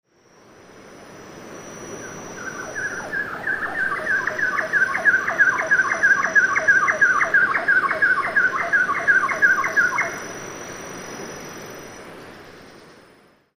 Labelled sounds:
Giant Honeyeater (Gymnomyza brunneirostris)
- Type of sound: song
- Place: FEA Tower Trail, Colo y Suva, Viti Levu, Fiji
- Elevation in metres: 280
- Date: 2012-06-23 13:03
- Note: different individual. Neighbour of XC 109098, answering that song. Recording equipment: Telinga pro 7 stereo dat mic, sound devices 702